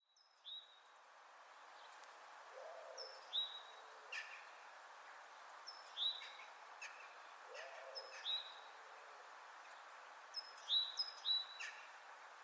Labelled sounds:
Great Tit (Parus major)
- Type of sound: call
- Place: Brederolaan, Eindhoven, Noord-Brabant, Netherlands
- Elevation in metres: 20
- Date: 2023-01-31 10:05